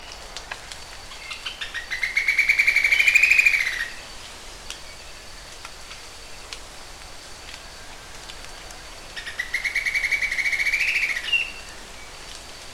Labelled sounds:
Great Xenops (Megaxenops parnaguae)
- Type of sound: song
- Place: Chapada de Araripe, Ceará, Brazil
- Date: 2004-01-29 08:00
- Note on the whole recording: ID certainty 100%. (Archiv. tape 304 side A track 16 seq. A)